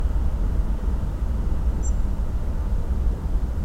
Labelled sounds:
Spotted Flycatcher (Muscicapa striata)
- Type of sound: nocturnal flight call
- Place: Moeskroen, Henegouwen, Waals Gewest, Belgium
- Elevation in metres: 40
- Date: 2022-05-16 23:30